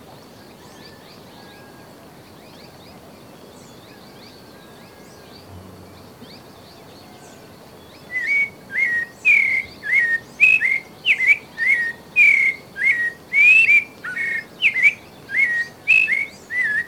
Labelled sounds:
Ecuadorian Thrush (Turdus maculirostris)
- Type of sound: song